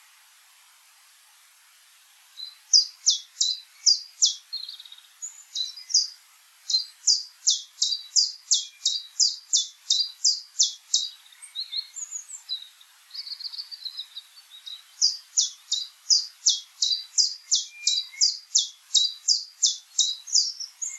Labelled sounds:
Common Chiffchaff (Phylloscopus collybita)